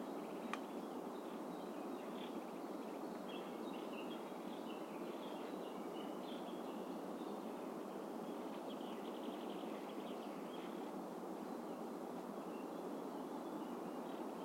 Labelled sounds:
Eurasian Blackcap (Sylvia atricapilla)
- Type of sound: song